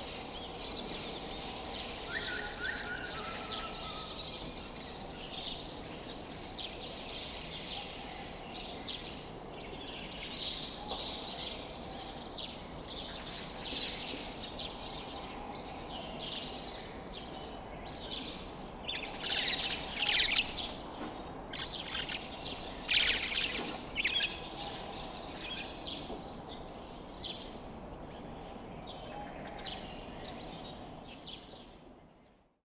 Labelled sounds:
White-cheeked Starling (Spodiopsar cineraceus)
- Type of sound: call